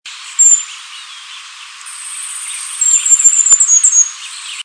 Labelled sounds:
Western Spindalis (Spindalis zena)
- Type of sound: song
- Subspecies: pretrei
- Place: Cayo Coco, Ciego de Avila, Cuba
- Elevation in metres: 5
- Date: 2011-04-10 08:00